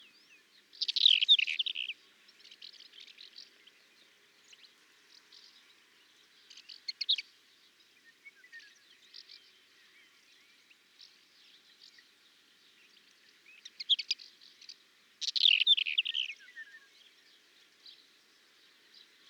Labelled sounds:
Western Black-eared Wheatear (Oenanthe hispanica)
- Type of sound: song
- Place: Zaragoza (near Juslibol), Zaragoza, Aragon, Spain
- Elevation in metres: 220
- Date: 2022-05-23 15:00